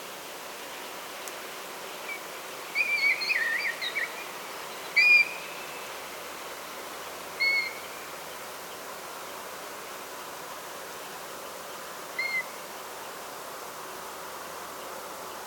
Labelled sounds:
European Golden Plover (Pluvialis apricaria)
- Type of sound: nocturnal flight call
- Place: Tierp, Tierp Municipality, Uppsala län, Sweden
- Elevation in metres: 30
- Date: 2020-05-12 01:00